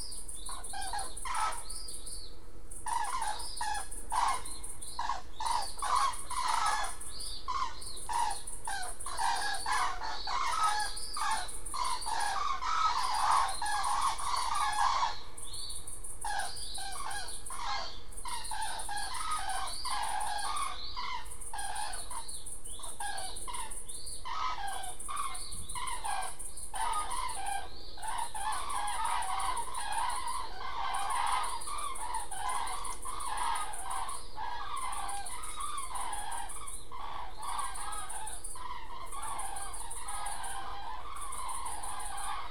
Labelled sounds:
Common Crane (Grus grus)
- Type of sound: flight call